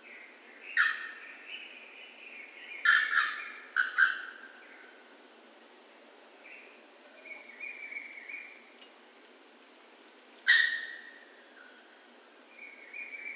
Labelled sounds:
Bare-throated Bellbird (Procnias nudicollis)
- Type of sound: song